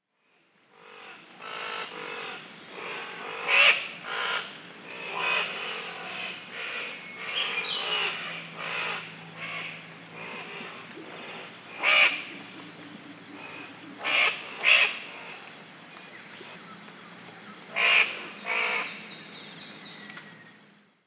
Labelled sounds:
Masked Shining Parrot (Prosopeia personata)
- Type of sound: call
- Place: Pipeline track, Colo y Suva, Viti Levu, Fiji
- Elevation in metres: 200
- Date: 2017-04-02 07:30